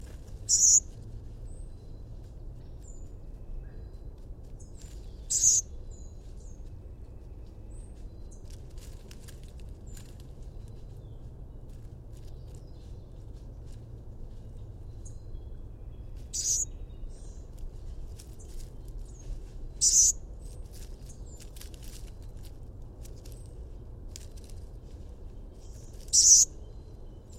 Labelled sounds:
Golden-browed Warbler (Basileuterus belli)
- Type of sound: call
- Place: Mex DF entrance Desierto de los Leones, Mexico
- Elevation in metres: 2900
- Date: 2017-01-11 08:00